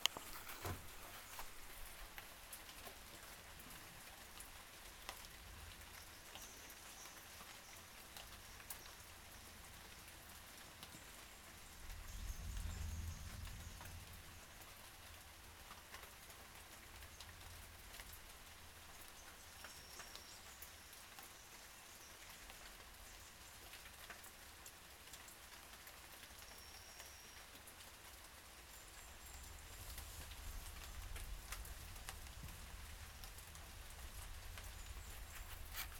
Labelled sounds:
Ameline Swiftlet (Aerodramus amelis)
- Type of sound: masl approx echo location
- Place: Dinigat Island, Philippines
- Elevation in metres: 5
- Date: 2018-05-25 12:00
- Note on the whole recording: Medium size dark swift -bluish-black back no white rump. Echo locating on exiting a cave